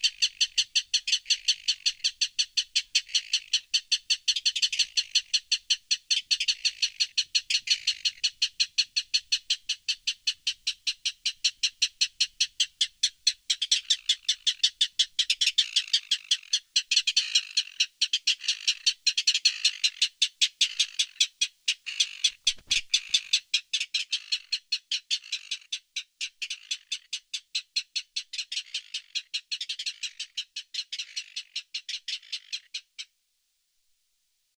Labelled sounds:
Mangrove Rail (Rallus longirostris)
- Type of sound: song